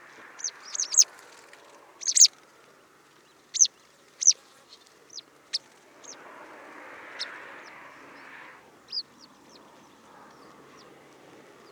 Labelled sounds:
Citrine Wagtail (Motacilla citreola)
- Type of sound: flight call
- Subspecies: citreola
- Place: Altanteel, Zereg, Khovd, Mongolia
- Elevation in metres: 1100
- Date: 2022-10-02 09:30